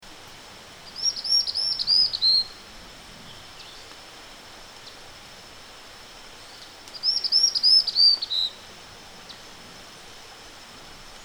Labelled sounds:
Squamate Antbird (Myrmoderus squamosus)
- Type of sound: song
- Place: Ubatuba, São Paulo, Brazil
- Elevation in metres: 70
- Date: 2020-02-17 08:30